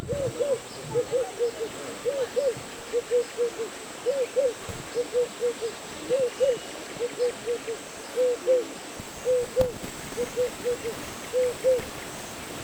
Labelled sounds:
Red-eyed Dove (Streptopelia semitorquata)
- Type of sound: song
- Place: Gem West (near Imbo), Rangwe, Homa Bay County, Kenya
- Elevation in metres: 1300
- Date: 2023-05-31 07:30